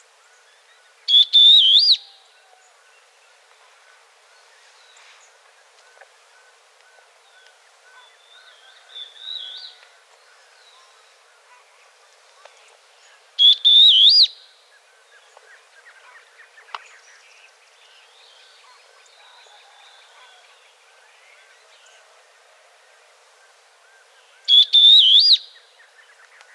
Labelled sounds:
Stripe-backed Antbird (Myrmorchilus strigilatus)
- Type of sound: song
- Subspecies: strigilatus
- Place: Boa Nova, BA - dry forest, Brazil
- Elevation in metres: 650
- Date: 2004-09-15 00:00